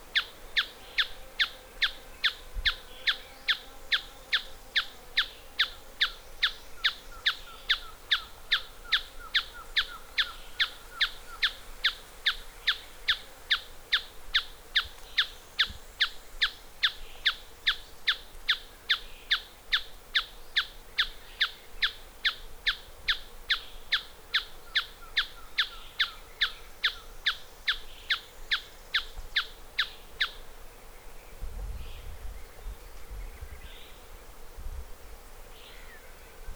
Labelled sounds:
Planalto Tapaculo (Scytalopus pachecoi)
- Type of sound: song